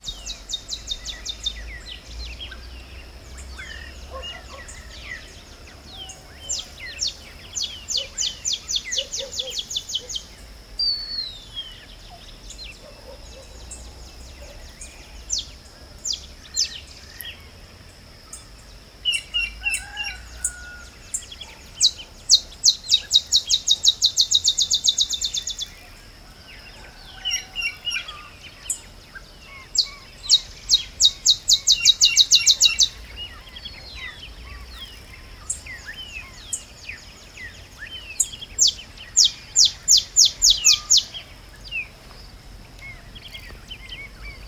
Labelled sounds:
Olive Sparrow (Arremonops rufivirgatus)
- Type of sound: song
- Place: Chavarrillo, Emiliano Zapata, Veracruz, Mexico
- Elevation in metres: 850
- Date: 2022-06-17 07:30
- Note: A bird singing from a high perch